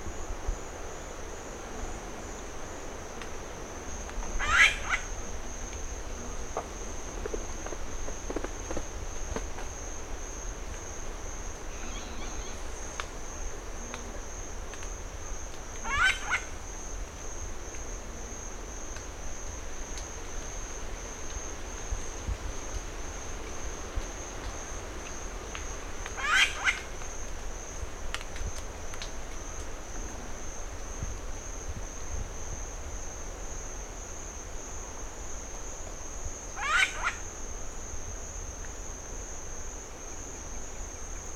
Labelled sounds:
Pale-crested Woodpecker (Celeus lugubris)
- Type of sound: song